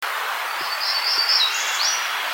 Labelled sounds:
Hermit Warbler (Setophaga occidentalis)
- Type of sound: song
- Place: Reehers Camp, Timber, Washington County, Oregon, United States
- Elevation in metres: 340
- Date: 2018-07-01 13:51